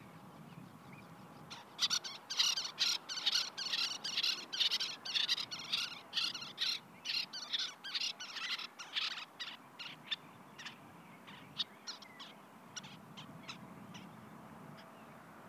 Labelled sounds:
Little Tern (Sternula albifrons)
- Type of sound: call
- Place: Lake Pomorie, Bulgaria
- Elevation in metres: 0
- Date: 2022-05-13 10:27